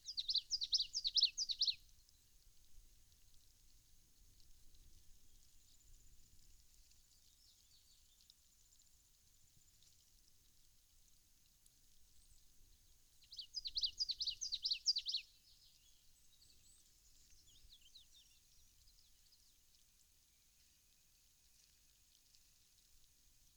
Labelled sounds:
Common Yellowthroat (Geothlypis trichas)
- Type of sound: song